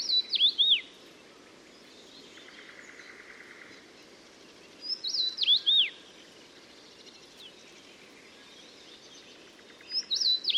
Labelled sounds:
Common Rosefinch (Carpodacus erythrinus)
- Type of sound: song